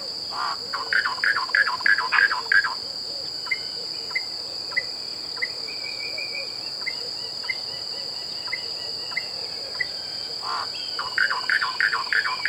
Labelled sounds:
Greater Swamp Warbler (Acrocephalus rufescens)
- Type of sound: song
- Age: adult
- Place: West Kolwa (near Kisumu), Kisumu Central, Kisumu County, Kenya
- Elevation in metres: 1100
- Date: 2023-06-07 07:00